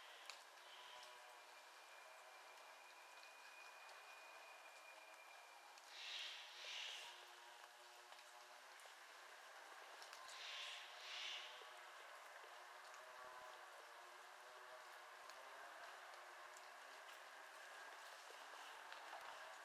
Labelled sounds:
Eared Quetzal (Euptilotis neoxenus)
- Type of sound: song